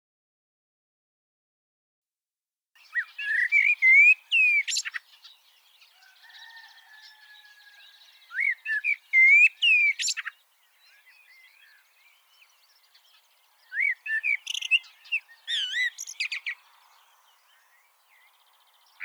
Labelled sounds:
Common Blackbird (Turdus merula)
- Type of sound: song
- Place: Eppan, Bozen, Trentino-Alto Adige, Italy
- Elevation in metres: 550
- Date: 2017-06-04 06:00
- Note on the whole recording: good Adago-singer inmidst the fruit- and wine plantages, same as in XC497815